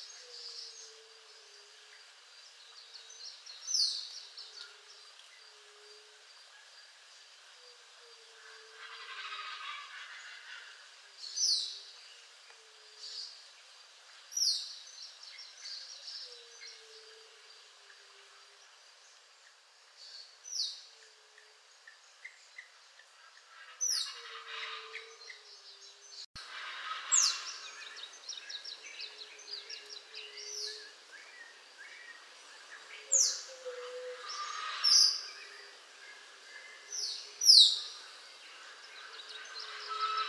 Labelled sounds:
Rose-throated Becard (Pachyramphus aglaiae)
- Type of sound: call